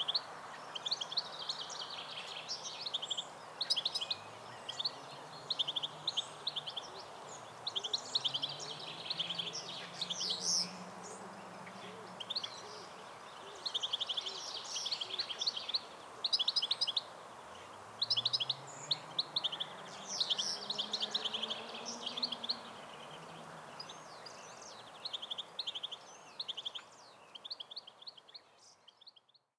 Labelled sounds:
European Goldfinch (Carduelis carduelis)
- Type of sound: call